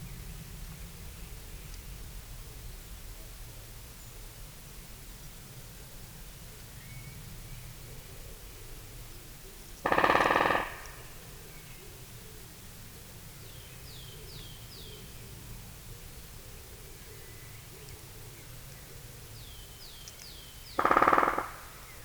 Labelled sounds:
Great Spotted Woodpecker (Dendrocopos major)
- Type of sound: drumming